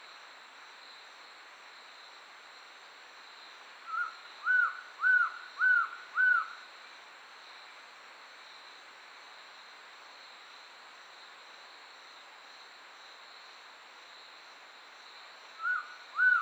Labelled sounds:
Black-throated Trogon (Trogon rufus)
- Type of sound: call, song
- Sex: male
- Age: adult
- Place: Santos Mercado (near Mil Kilos), Federico Roman, Departamento de Pando, Bolivia
- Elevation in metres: 150
- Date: 2021-10-02 07:53
- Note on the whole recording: about 10 minutes after playback